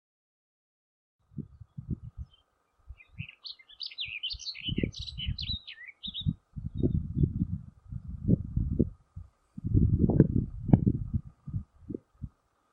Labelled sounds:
Barred Warbler (Curruca nisoria)
- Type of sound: song
- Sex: male
- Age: adult
- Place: Jūrmala, Jūrmalas pilsēta, Jūrmala, Latvia
- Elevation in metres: 0
- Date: 2016-05-26 16:30